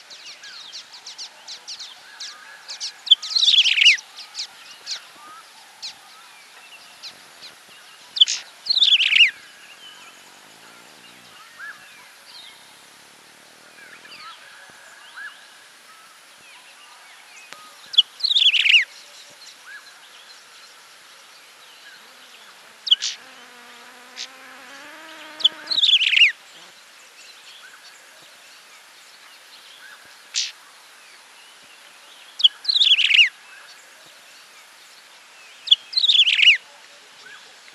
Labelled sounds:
Levaillant's Cisticola (Cisticola tinniens)
- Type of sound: song